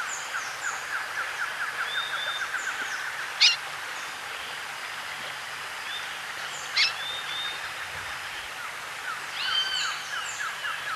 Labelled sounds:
Crimson-fronted Cardinal (Paroaria baeri)
- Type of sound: call